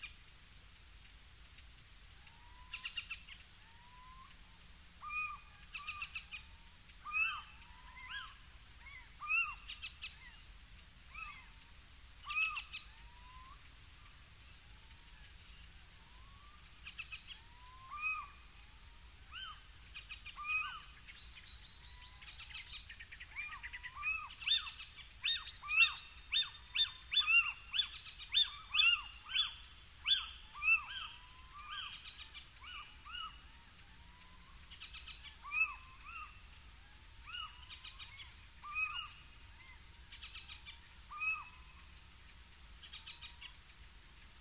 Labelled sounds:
Little Owl (Athene noctua)